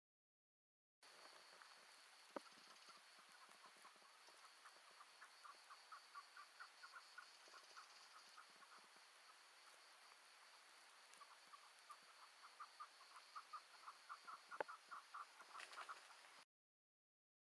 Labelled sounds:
Chukar Partridge (Alectoris chukar)
- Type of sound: call
- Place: Peyia, Paphos, Cyprus
- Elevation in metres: 60
- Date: 2020-08-27 17:30